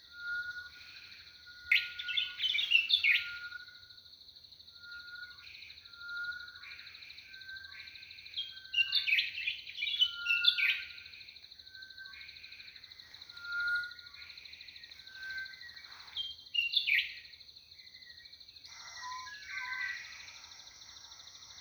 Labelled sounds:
Kretschmer's Longbill (Macrosphenus kretschmeri)